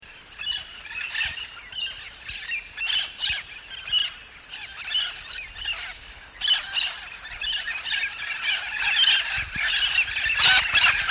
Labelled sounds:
Tucuman Amazon (Amazona tucumana)
- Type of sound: flight call
- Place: Southwestern slope of Cerro Campamentito, Chuquisaca, Bolivia
- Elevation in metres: 2700
- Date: 1992-03-23 17:15
- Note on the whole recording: Hundreds of birds were flying around through the fog. Now and then a party would fly past me, and sometimes perch in low Alder trees. The following day a flock of over 900 birds was flying around in the valley below. In wind, drizzle and fog